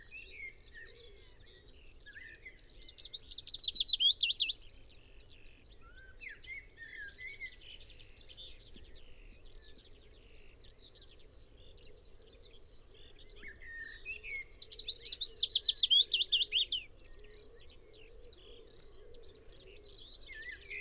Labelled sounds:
Willow Warbler (Phylloscopus trochilus)
- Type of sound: song
- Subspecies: trochilus
- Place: Ryedale District, (near Helperthorpe), North Yorkshire, England, United Kingdom
- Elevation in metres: 80
- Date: 2019-06-01 04:50